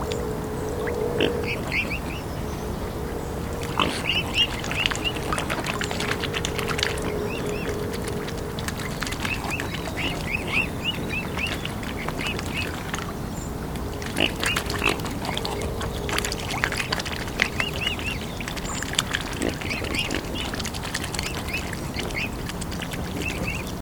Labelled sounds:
Mute Swan (Cygnus olor)
- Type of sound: call